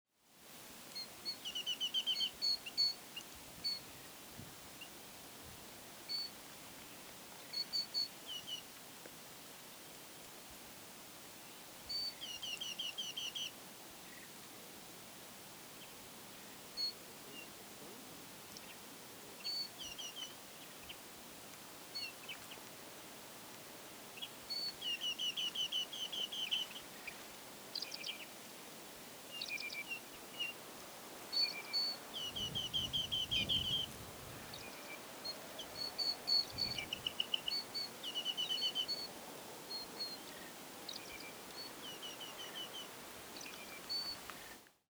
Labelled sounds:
Cricket Warbler (Spiloptila clamans)
- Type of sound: call, song
- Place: Oued Jenna, Western Sahara, Morocco
- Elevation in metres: 279
- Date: 2014-03-05 10:00